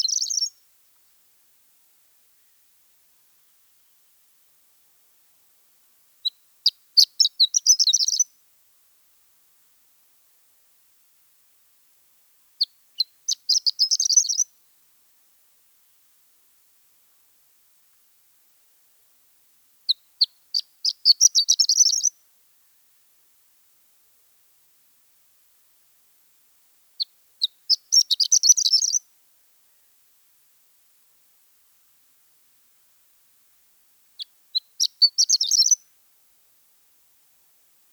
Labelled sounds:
Horned Lark (Eremophila alpestris)
- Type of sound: song